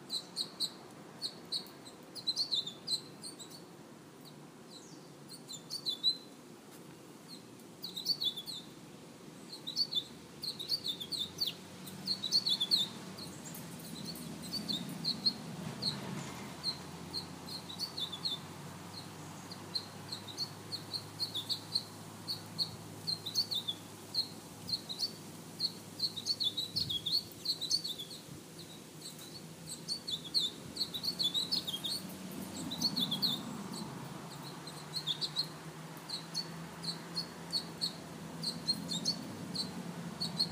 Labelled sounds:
House Finch (Haemorhous mexicanus)